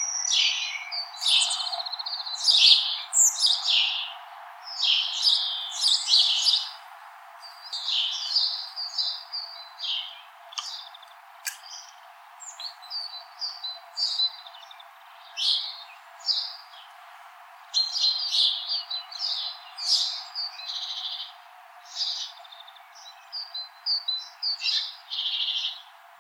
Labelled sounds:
House Sparrow (Passer domesticus)
- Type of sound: call